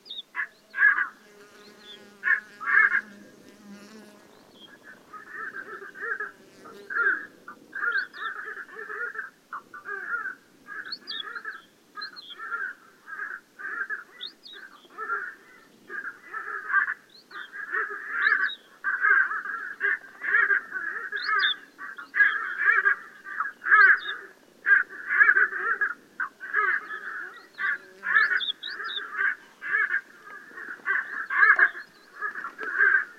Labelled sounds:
White-bellied Bustard (Eupodotis senegalensis)
- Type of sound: song